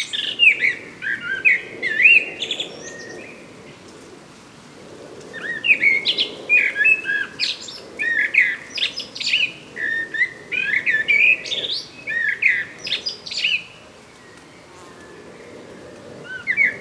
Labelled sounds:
Common Blackbird (Turdus merula)
- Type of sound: song